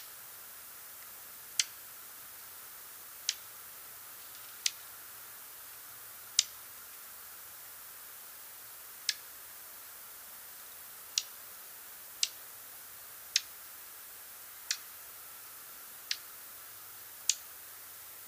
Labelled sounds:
Dark-eyed Junco (Junco hyemalis)
- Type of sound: call